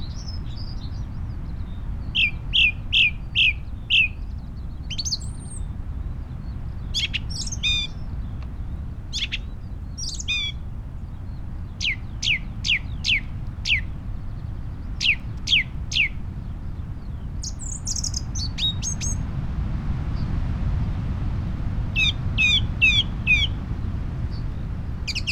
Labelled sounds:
Song Thrush (Turdus philomelos)
- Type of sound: song